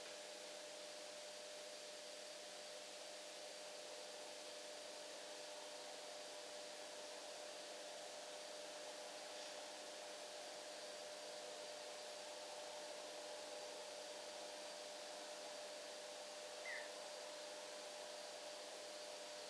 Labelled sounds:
Little Bittern (Ixobrychus minutus)